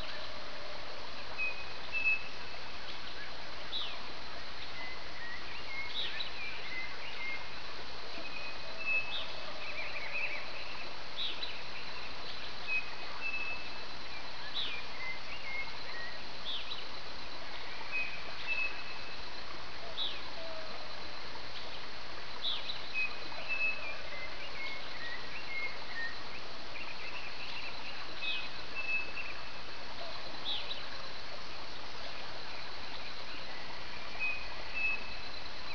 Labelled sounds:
Striped Cuckoo (Tapera naevia)
- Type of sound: song